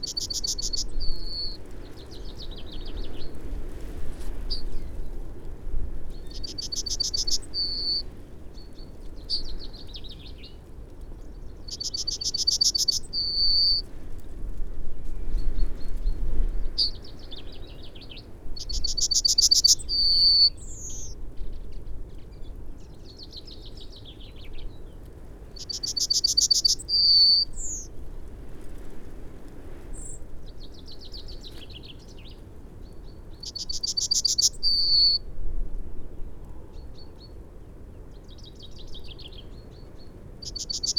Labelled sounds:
Yellowhammer (Emberiza citrinella)